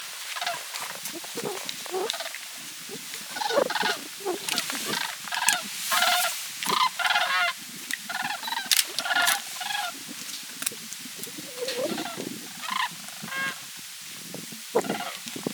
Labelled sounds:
Sandhill Crane (Antigone canadensis)
- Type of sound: call
- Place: Arizona (near Littlefield), Mohave County, Arizona, United States
- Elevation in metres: 1500
- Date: 2017-04-01 09:00
- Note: High pass filter (2000Hz, 12dB roll off); Amplified 33.5dB. Some distorted sounds due to wind